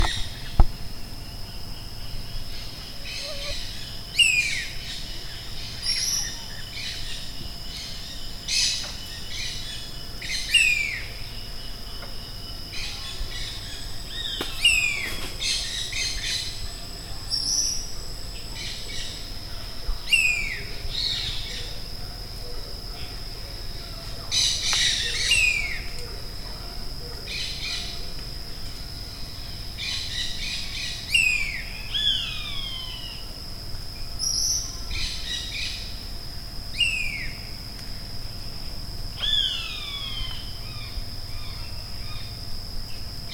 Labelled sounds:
Grey-lined Hawk (Buteo nitidus)
- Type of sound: call
- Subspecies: nitidus
- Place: Mocagua island, Leticia, Amazonas, Colombia., Colombia
- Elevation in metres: 60
- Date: 2021-07-31 10:38